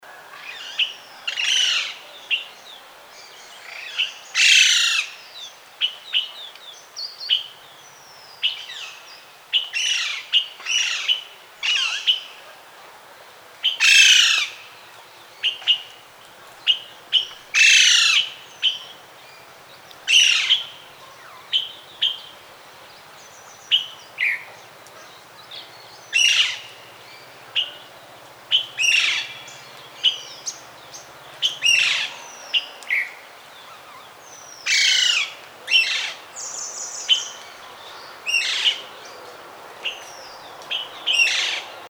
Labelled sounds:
Alexandrine Parakeet (Psittacula eupatria)
- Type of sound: call
- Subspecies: nipalensis
- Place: Melghat Tiger Reserve, Maharashtra, India
- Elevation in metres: 650
- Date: 2015-01-24 12:06